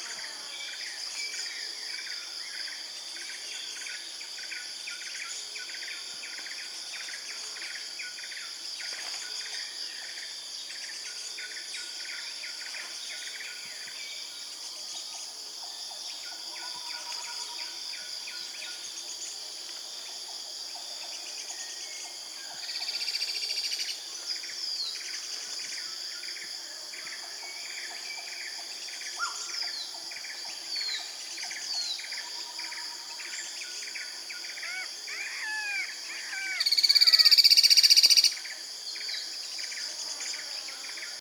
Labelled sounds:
Buff-rumped Woodpecker (Meiglyptes tristis)
- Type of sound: song